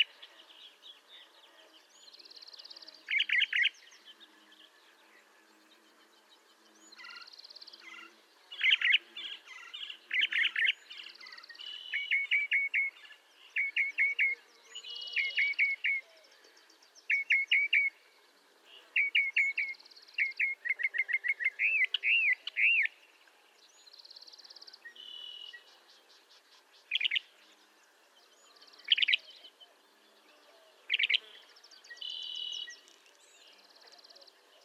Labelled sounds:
Northern Mockingbird (Mimus polyglottos)
- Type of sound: song